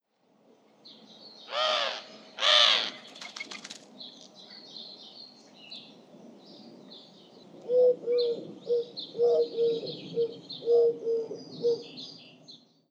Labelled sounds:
Eurasian Collared Dove (Streptopelia decaocto)
- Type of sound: call, song
- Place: Östhammar, Östhammar Municipality, Uppsala län, Sweden
- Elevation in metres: 10
- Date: 2022-05-22 06:00